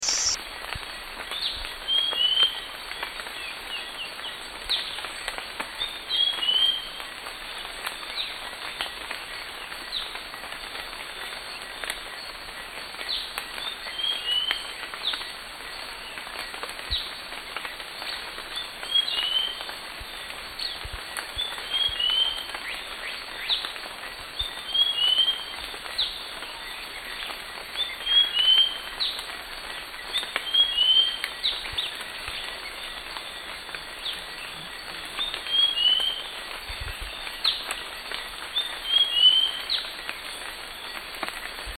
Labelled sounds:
Tawny-crowned Greenlet (Tunchiornis ochraceiceps)
- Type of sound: song
- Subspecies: lutescens
- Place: RESEX Tapajos-Arapiuns, Santarem, Para, Brazil
- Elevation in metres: 190
- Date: 2012-03-31 08:30
- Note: Land forest, in an undergrowth mixed-flock. Record was filtered for heavy raindrop sound. Despite being considered the same subespecies, song of populations from west and east bank of Tapajós river differ dramatically